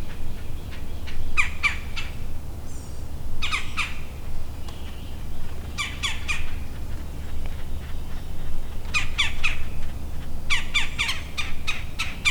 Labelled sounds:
Red-bellied Woodpecker (Melanerpes carolinus)
- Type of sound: call